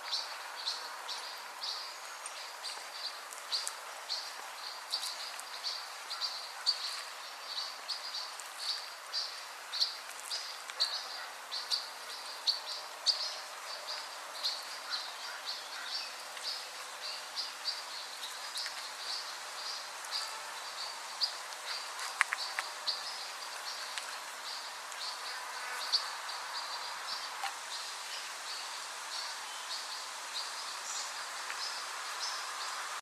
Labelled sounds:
European Pied Flycatcher (Ficedula hypoleuca)
- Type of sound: call